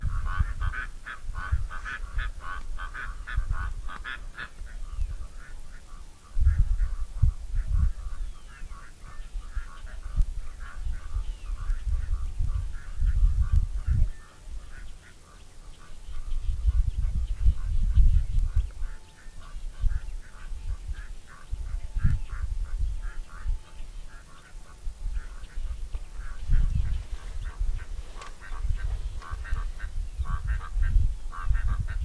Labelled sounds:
Karoo Korhaan (Eupodotis vigorsii)
- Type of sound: call
- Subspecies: namaqua
- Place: Pofadder, Namakwa, Northern Cape, South Africa
- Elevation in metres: 1000
- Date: 2011-06-19 08:00